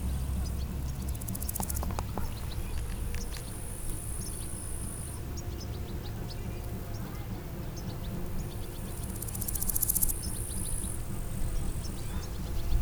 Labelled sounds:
Chrysochraon dispar
- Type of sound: calling song
- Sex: male
- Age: adult
- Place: Cheboksary, Gorod Cheboksary, Chuvashia, Russian Federation
- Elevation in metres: 140
- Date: 2023-08-30 12:30